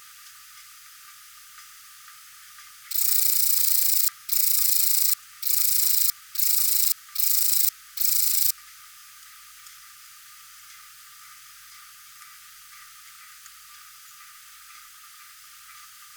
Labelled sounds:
Gavrogo Bush-cricket (Rhacocleis crypta)
- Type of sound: calling song
- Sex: male
- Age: adult
- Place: Arta, Mt. Gavrogo (21° 15' E, 39° 13' N), elev. 1600-1800 m, coll. K.-G. Heller, M. Heller, M. Volleth, location: loc_HEL03022, Greece
- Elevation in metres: 1600
- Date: 2003-08-18 00:30
- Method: studio recording
- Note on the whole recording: original filename: PTCR0302.wav, oder CH6175; in großem Droso-Plastikröhrchen, 1 kHz Hochpass